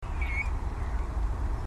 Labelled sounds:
Water Rail (Rallus aquaticus)
- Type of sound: call
- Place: Genneper Parken, Eindhoven, Noord-Brabant, Netherlands
- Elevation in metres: 20
- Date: 2018-09-14 17:30